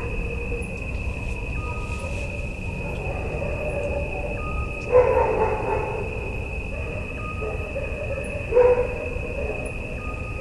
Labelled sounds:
Eurasian Scops Owl (Otus scops)
- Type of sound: song